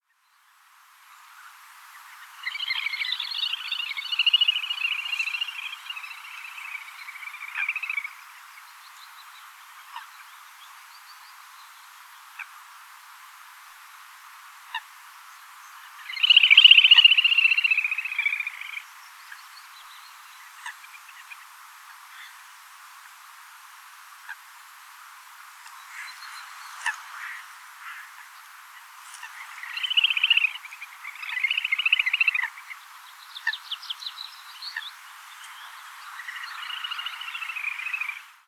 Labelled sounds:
Little Grebe (Tachybaptus ruficollis)
- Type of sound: call
- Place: Maashorst - Begrazingsgebied, Netherlands
- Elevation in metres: 20
- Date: 2013-04-18 11:59
- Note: Group of 4 little grebes on a pool